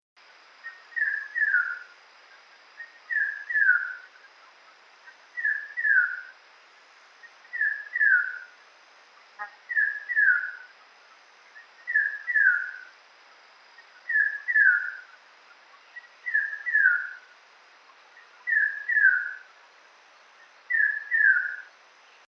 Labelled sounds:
Olive Long-tailed Cuckoo (Cercococcyx olivinus)
- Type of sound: call
- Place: Buhoma2, Bwindi Impenetrable Forest, Uganda
- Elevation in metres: 1520
- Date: 2010-06-14 17:05
- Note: 2nd type of call of two (series of 3 notes with each set sounding a little like red-chested cuckoo)